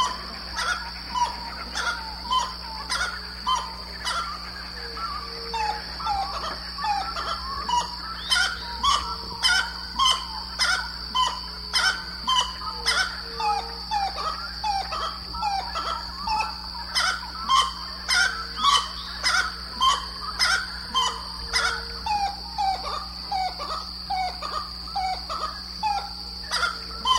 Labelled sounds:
Grey-cowled Wood Rail (Aramides cajaneus)
- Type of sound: song